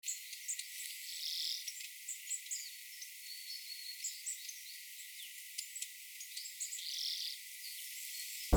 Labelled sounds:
Common Redpoll (Acanthis flammea)
- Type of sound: call
- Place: Cheboksary, gorod Cheboksary, Республика Чувашская - Чувашия, Russian Federation
- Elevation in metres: 190
- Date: 2014-03-25 09:30